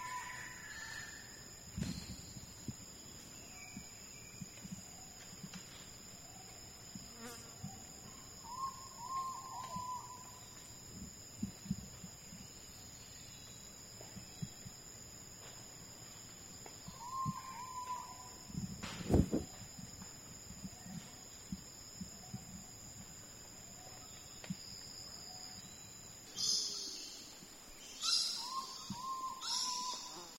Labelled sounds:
Ivory-breasted Pitta (Pitta maxima)
- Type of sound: song